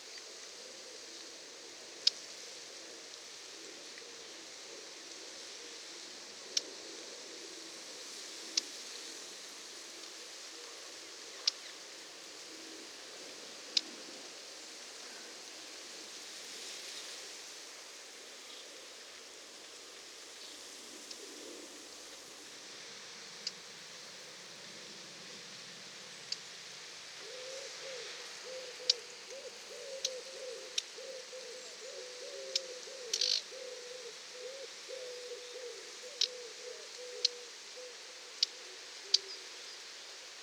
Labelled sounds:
Marsh Warbler (Acrocephalus palustris)